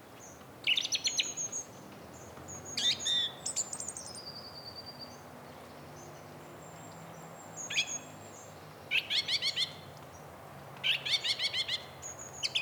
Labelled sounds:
Song Thrush (Turdus philomelos)
- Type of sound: song